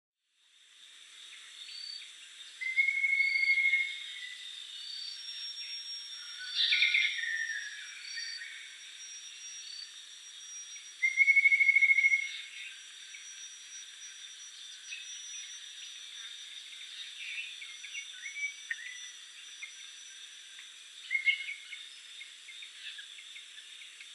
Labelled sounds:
Rufous-fronted Babbler (Cyanoderma rufifrons)